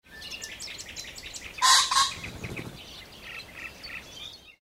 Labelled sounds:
Common Pheasant (Phasianus colchicus)
- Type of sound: call
- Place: Prinsenweg k3, Meijendel, Wassenaar, ZH, Netherlands
- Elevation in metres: 5
- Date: 2011-05-30 06:20
- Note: Advertising call with wingnoise. [52.133, 4.327]